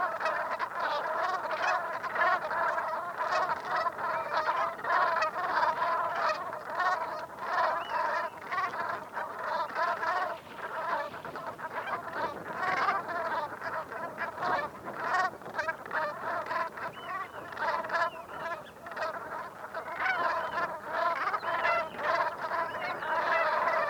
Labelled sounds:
Brant Goose (Branta bernicla)
- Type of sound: call